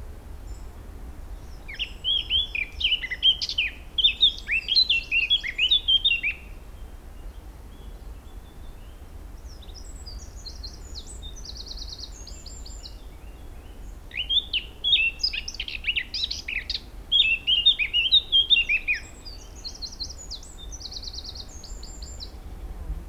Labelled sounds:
Eurasian Blackcap (Sylvia atricapilla)